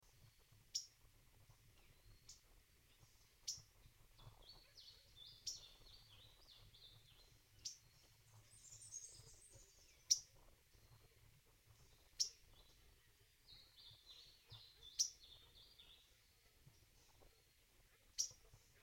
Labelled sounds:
Rose-bellied Bunting (Passerina rositae)
- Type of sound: call
- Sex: female
- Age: adult
- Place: Canal Principal, Juchitán de Zaragoza, Oaxaca, Mexico
- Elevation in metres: 70
- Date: 2021-12-18 08:00